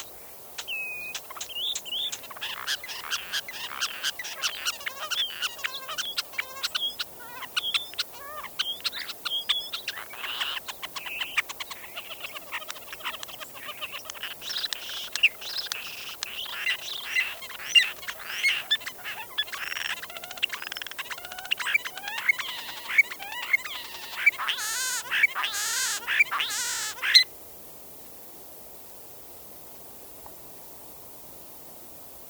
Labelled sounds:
Common Starling (Sturnus vulgaris)